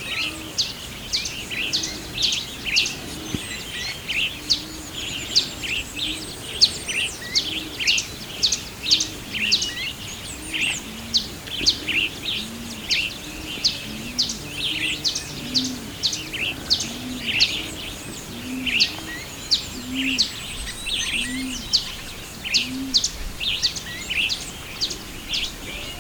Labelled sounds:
Chilean Elaenia (Elaenia chilensis)
- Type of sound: dawn song